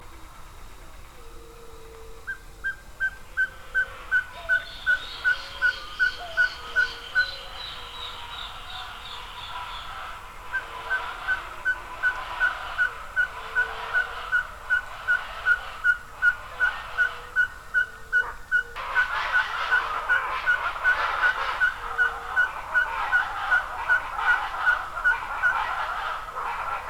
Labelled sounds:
Ferruginous Pygmy Owl (Glaucidium brasilianum)
- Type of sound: song
- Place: Pantanal, Pixaim area, Mato Grosso, Brazil
- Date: 2005-07-31 06:00
- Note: ID certainty 100%. (Archiv. tape 378 side B track 12 seq. A)